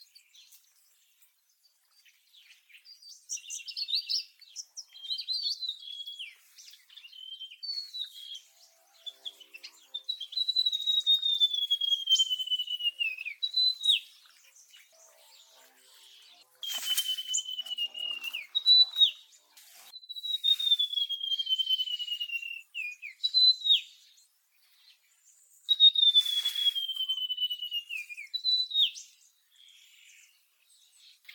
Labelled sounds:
White-throated Gerygone (Gerygone olivacea)
- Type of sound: song
- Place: Kessell Road Ponds (near Goolwa), Alexandrina Council, South Australia, Australia
- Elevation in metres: 10
- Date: 2021-12-12 15:00